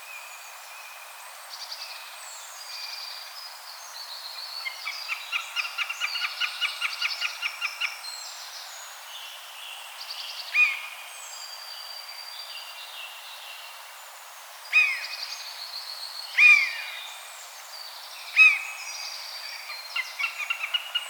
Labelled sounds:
Northern Goshawk (Accipiter gentilis)